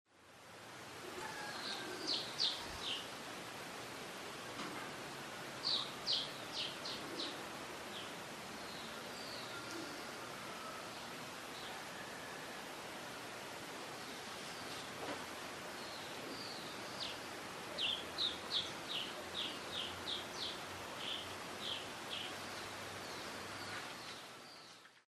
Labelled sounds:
Grey-breasted Martin (Progne chalybea)
- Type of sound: song
- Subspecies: chalybea
- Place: Parque Universitario (PUEAR), Universidad Nacional de Loja, Loja, Ecuador
- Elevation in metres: 2300
- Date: 2015-11-21 10:30